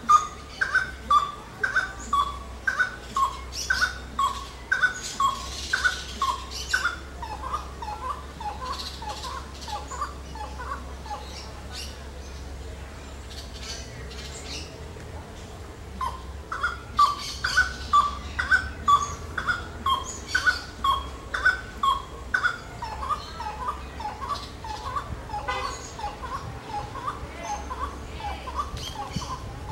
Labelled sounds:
Grey-cowled Wood Rail (Aramides cajaneus)
- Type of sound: song